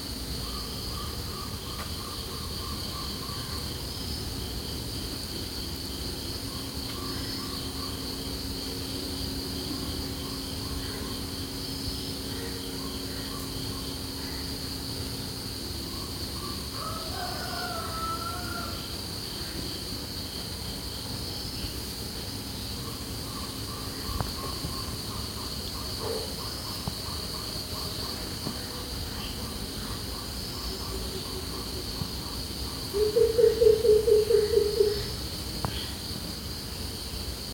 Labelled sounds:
Greater Coucal (Centropus sinensis)